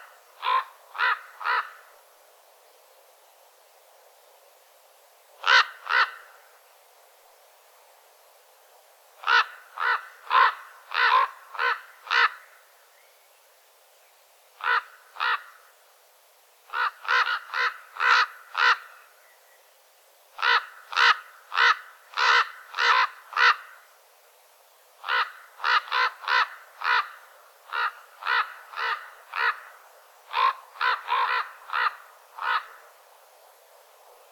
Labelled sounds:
Northern Raven (Corvus corax)
- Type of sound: call